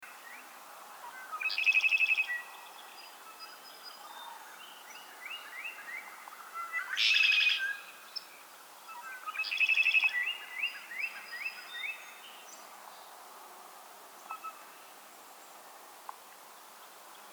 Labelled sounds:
Red-winged Blackbird (Agelaius phoeniceus)
- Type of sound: song
- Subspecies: phoeniceus
- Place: Cobb Lake area, Norvell Township, Jackson County, Michigan, United States
- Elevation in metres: 300
- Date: 2017-02-26 09:03